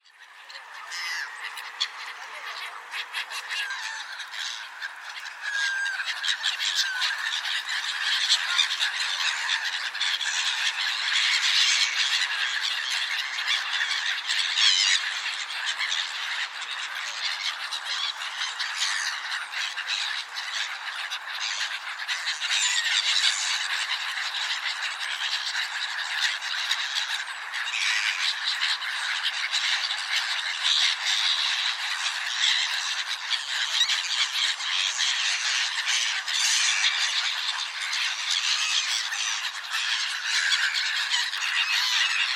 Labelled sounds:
Black-headed Gull (Chroicocephalus ridibundus)
- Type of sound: call, flight call
- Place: Genneper Parken, Eindhoven, Noord-Brabant, Netherlands
- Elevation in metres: 20
- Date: 2022-12-24 15:32